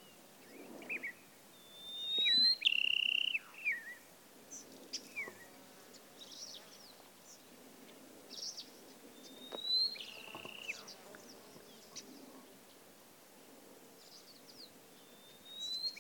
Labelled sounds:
African Rock Pipit (Anthus crenatus)
- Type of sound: song